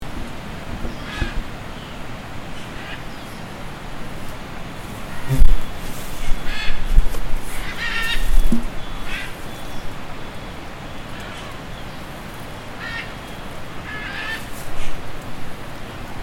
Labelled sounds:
Military Macaw (Ara militaris)
- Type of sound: song
- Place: Liborina, Antioquia, Colombia
- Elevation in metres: 460
- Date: 2017-06-20 08:00
- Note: One flock about 5 individuals flying over the Cauca river. Recording distance was 20 meters. Cut was amplified